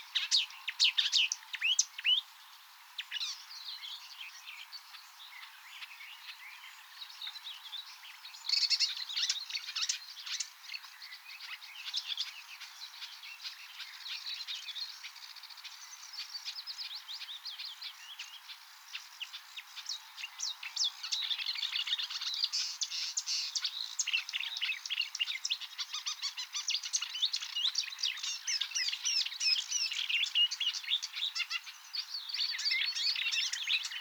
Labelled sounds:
Marsh Warbler (Acrocephalus palustris)
- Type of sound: song